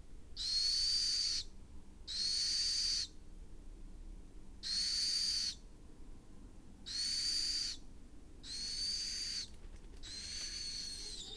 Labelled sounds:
Little Owl (Athene noctua)
- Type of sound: call